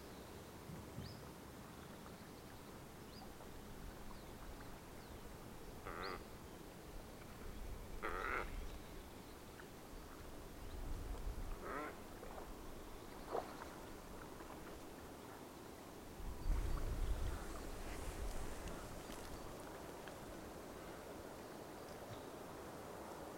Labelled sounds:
Glossy Ibis (Plegadis falcinellus)
- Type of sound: call